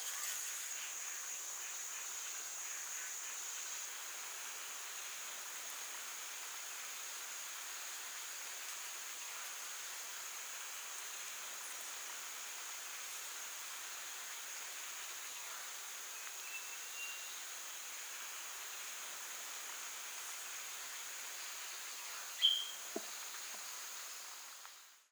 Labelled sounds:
Purple-headed Starling (Hylopsar purpureiceps)
- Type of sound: call